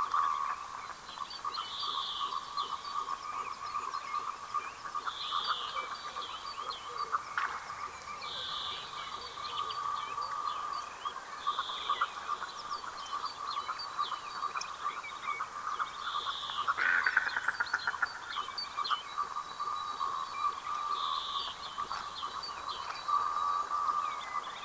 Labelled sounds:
Common Merganser (Mergus merganser)
- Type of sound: song